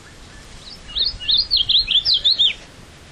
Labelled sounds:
Southern Yellowthroat (Geothlypis velata)
- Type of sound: song
- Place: Estrada do Balneário, PARNA Lagoa do Peixe, Mostardas, Rio Grande do Sul, Brazil
- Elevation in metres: 0
- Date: 2013-10-24 10:00
- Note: In transition between sawgrass marsh and wet restinga forest